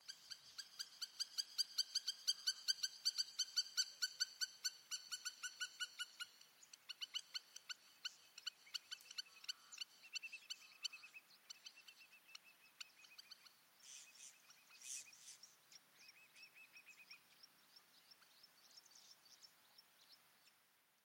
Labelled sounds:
Spur-winged Lapwing (Vanellus spinosus)
- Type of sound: alarm call
- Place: Lagune de Somone, Senegal
- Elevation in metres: 0
- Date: 2016-05-15 08:30